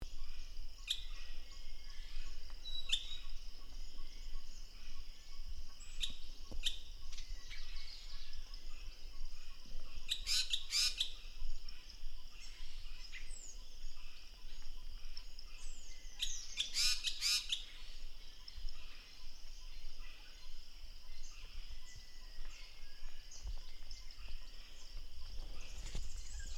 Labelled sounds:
Velvet-mantled Drongo (Dicrurus modestus)
- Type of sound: call
- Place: Rumpi Hills northwest of Dikome Balue, Cameroon
- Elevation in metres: 1400
- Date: 2015-03-21 07:15
- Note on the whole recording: Calling from the canopy of submontane forest. Same take as XC263594